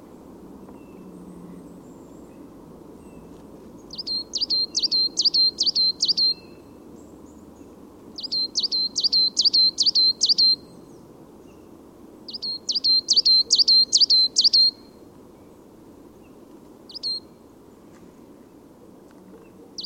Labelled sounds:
Coal Tit (Periparus ater)
- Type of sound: song